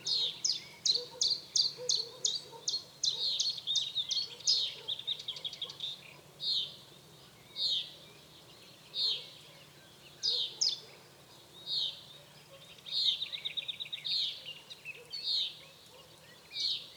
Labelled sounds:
Common Chiffchaff (Phylloscopus collybita)
- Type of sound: song